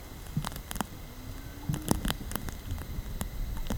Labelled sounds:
Pacific Imperial Pigeon (Ducula pacifica)
- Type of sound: call
- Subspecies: pacifica
- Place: Cook's Bay lower southern river, Vanuatu
- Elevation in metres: 21
- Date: 2020-12-07 13:51